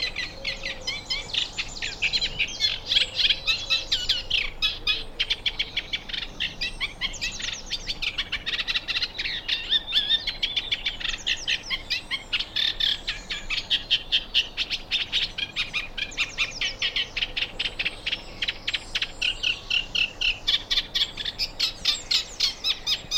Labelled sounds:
Eurasian Reed Warbler (Acrocephalus scirpaceus)
- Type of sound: song